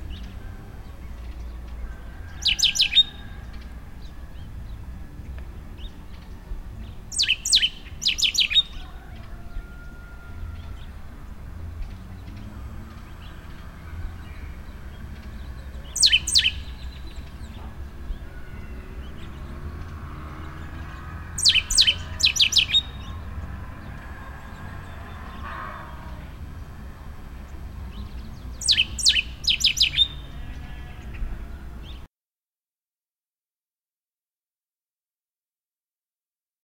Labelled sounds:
Rusty Sparrow (Aimophila rufescens)
- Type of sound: song